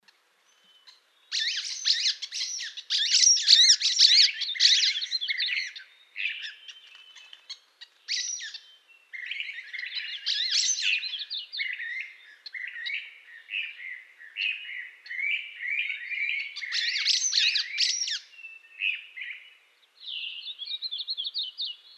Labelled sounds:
Sulphur-bellied Flycatcher (Myiodynastes luteiventris)
- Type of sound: call
- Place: Cave Creek Canyon, Main Fork, Chiricahua Mountains, Cochise County, Arizona, United States
- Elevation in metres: 1500
- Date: 2015-06-19 05:20
- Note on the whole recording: this interaction appeared to be between two pairs at a territorial boundary, with a chase involving three or four birds; Individual/Pairs Nos 2 and 4, 1st recording on this date